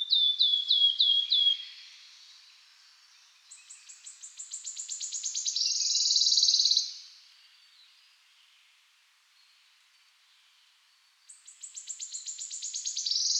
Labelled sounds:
Wood Warbler (Phylloscopus sibilatrix)
- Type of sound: song